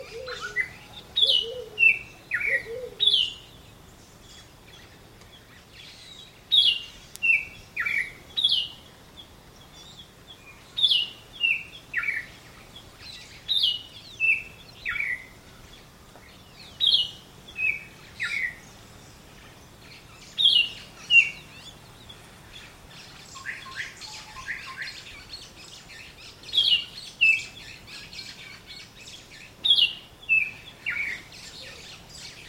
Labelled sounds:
Spotted Palm Thrush (Cichladusa guttata)
- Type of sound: duet, song
- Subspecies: intercalans
- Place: Buffalo Springs and Samburu Reserves, Isiolo, Kenya
- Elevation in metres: 850
- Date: 2015-04-04 07:30